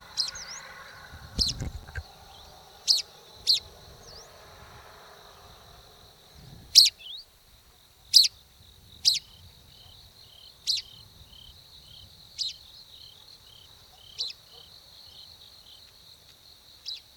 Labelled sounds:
Richard's Pipit (Anthus richardi)
- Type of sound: flight call
- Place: Happy Island, Hebei, China
- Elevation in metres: 2
- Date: 2010-09-26